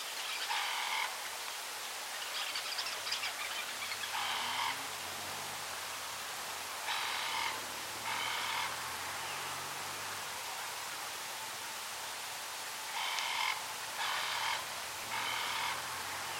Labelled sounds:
Ring-necked Dove (Streptopelia capicola)
- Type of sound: call
- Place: Barkly East, Drakensberg District, Eastern Cape, South Africa
- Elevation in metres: 2000
- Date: 2016-03-19 17:30